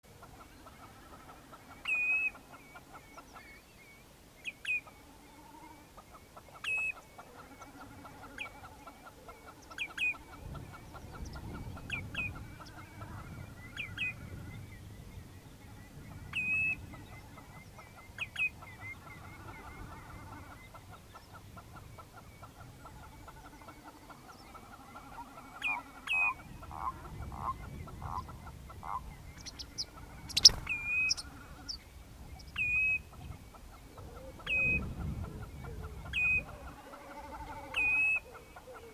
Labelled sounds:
Common Redshank (Tringa totanus)
- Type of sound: call
- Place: Petropavlovo, Kilemarskiy Rayon, Respublika Mariy El, Russian Federation
- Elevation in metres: 80
- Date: 2019-05-04 04:30